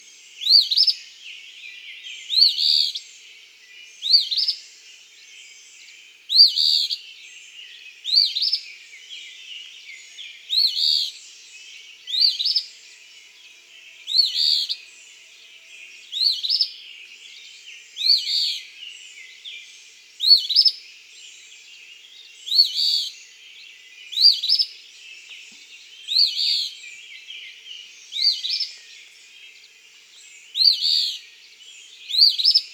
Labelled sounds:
Eastern Phoebe (Sayornis phoebe)
- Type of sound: song
- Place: Wyalusing State Park, Wisconsin, United States
- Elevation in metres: 204
- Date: 2010-06-07 05:30